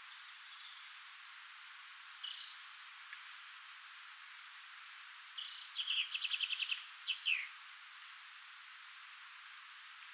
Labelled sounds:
Common Chaffinch (Fringilla coelebs)
- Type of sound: song